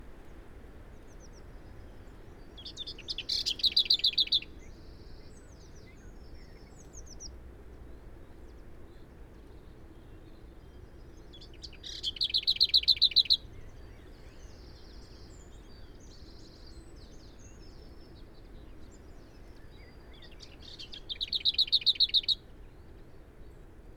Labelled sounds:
Lesser Whitethroat (Curruca curruca)
- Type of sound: song
- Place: Ryedale District (near West Lutton), North Yorkshire, England, United Kingdom
- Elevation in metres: 100
- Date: 2016-05-02 06:21